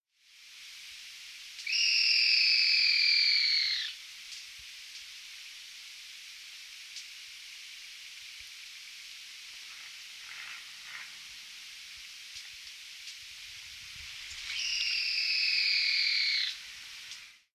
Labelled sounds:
Rufous-headed Pygmy Tyrant (Pseudotriccus ruficeps)